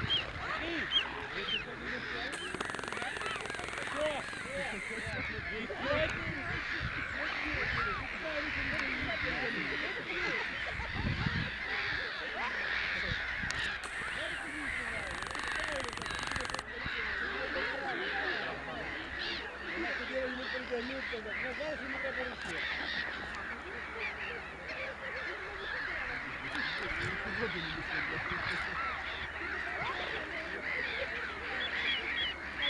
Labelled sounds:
Mute Swan (Cygnus olor)
- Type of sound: call